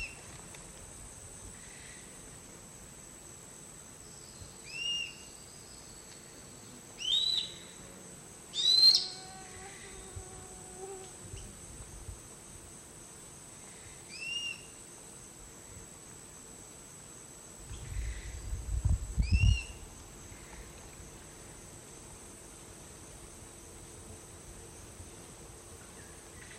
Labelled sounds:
Zimmer's Flatbill (Tolmomyias assimilis)
- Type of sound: song